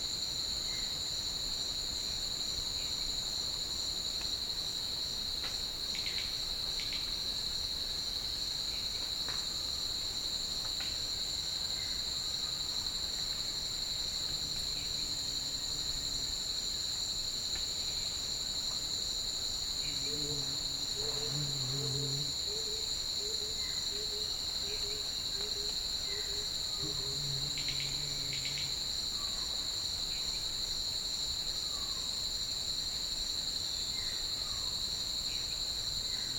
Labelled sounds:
Pavonine Quetzal (Pharomachrus pavoninus)